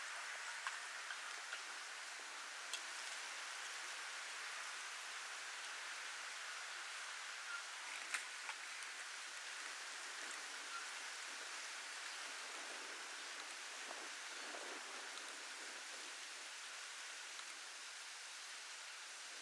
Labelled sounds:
Rusty-browed Warbling Finch (Microspingus erythrophrys)